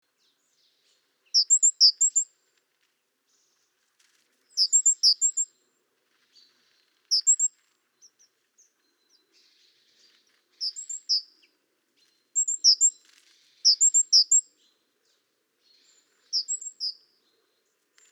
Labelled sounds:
Great Tit (Parus major)
- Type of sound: call, call demi song
- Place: La Bâtie-des-Fonds, Drome, Rhone-Alpes, France
- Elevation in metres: 1300
- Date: 2013-11-02 16:30